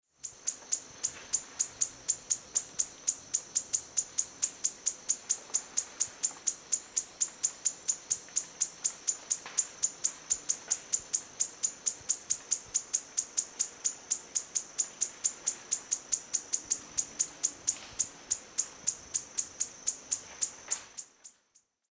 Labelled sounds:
Bronze-tailed Plumeleteer (Chalybura urochrysia)
- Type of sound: call
- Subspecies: melanorrhoa
- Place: La Selva, Sarapiqui, Heredia, Costa Rica
- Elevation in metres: 35
- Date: 2010-02-09 10:48
- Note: Call given by female perched in understory of forest